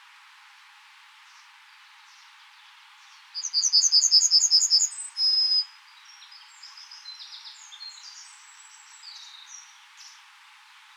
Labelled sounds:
Yellowhammer (Emberiza citrinella)
- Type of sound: song